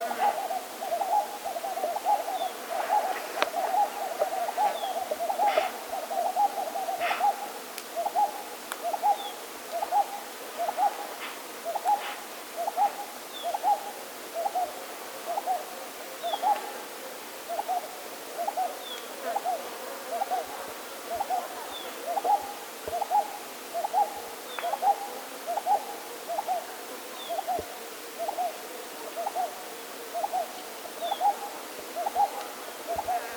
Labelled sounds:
Vinaceous Dove (Streptopelia vinacea)
- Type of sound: song
- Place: Bouna, Savanes, Ivory Coast
- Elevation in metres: 200
- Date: 2018-01-24 18:00
- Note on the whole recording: a bird singing what is assumed to be a two-note version of this species' song (instead of the typical three-note song), in the beginning joined by another bird singing the typical three-note song. I could not find any recordings of a two-note song on XC, so please correct me, if my assumption is wrong